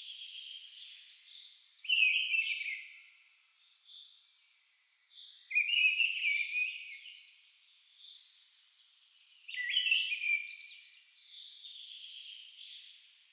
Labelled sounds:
Mistle Thrush (Turdus viscivorus)
- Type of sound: song